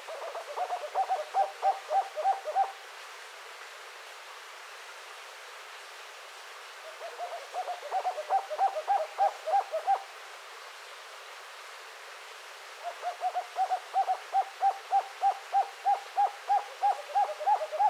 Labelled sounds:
White-throated Screech Owl (Megascops albogularis)
- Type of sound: song